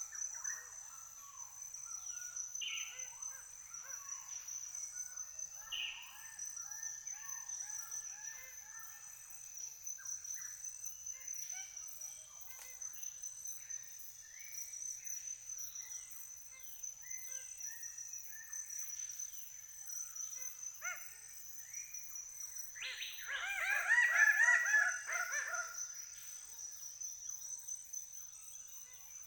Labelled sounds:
Red Bird-of-paradise (Paradisaea rubra)
- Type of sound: song